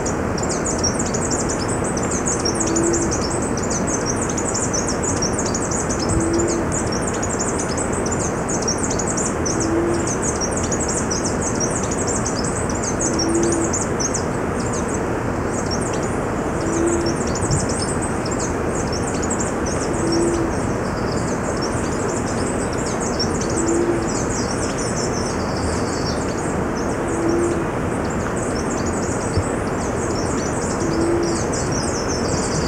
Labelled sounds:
Blue-backed Conebill (Conirostrum sitticolor)
- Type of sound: song